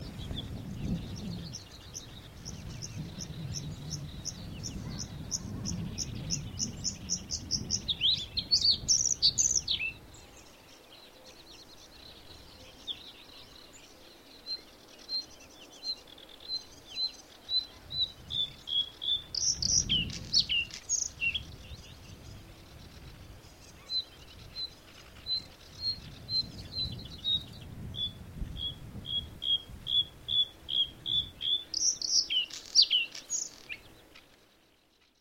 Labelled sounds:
Bluethroat (Luscinia svecica)
- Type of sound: song
- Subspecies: cyanecula
- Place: Mścichy, Gmina Radziłów, grajewski, podlaskie, Poland
- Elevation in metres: 100
- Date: 2019-05-06 08:00